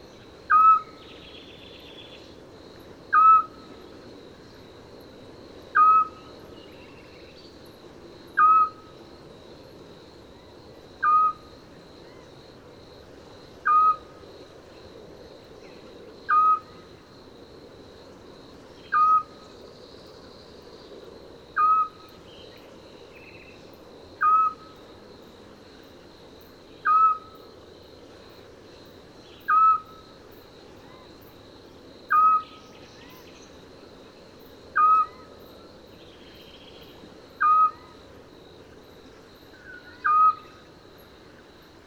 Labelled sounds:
Eurasian Scops Owl (Otus scops)
- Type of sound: song